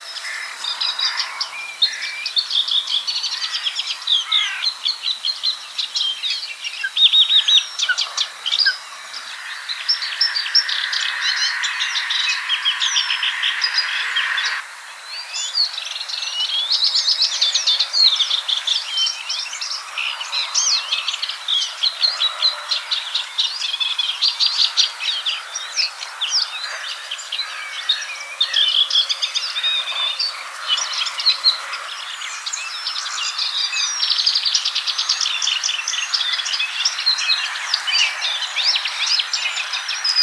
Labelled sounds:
Moustached Warbler (Acrocephalus melanopogon)
- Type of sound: song, subsong
- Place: Neeracherried ZH, Switzerland
- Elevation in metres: 400
- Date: 2014-04-05 08:00
- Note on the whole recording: Intervals between song bursts shortened